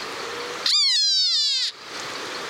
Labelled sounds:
Slender-billed Kite (Helicolestes hamatus)
- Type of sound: call
- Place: Guatemala, French Guiana
- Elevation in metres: 10
- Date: 2023-01-29 11:00